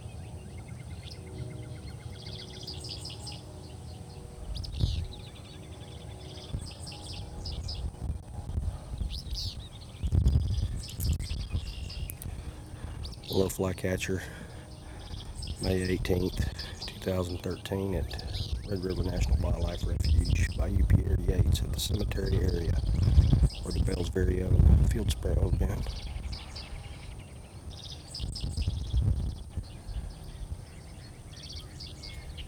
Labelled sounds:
Willow Flycatcher (Empidonax traillii)
- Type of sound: song